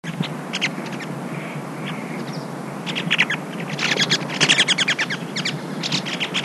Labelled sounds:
Andean Parakeet (Bolborhynchus orbygnesius)
- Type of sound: call
- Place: Cusco: between Urubamba and Nevado Chaiñapuerto, Peru
- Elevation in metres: 3800
- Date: 1987-03-23
- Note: After playback. A flock, on bushes and in flight